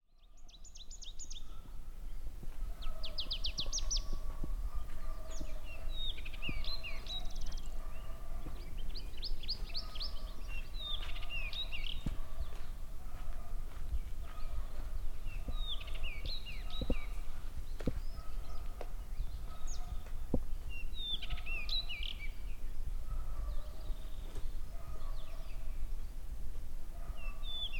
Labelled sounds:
Little Rock Thrush (Monticola rufocinereus)
- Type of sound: song
- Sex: male
- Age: adult
- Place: Al Soudah Waterfall, Saudi Arabia
- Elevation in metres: 2600
- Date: 2022-03-29 07:00
- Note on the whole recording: Song given soon after dawn from sunlight perch on hillside; also Yemen Linnet flight call given from 0:50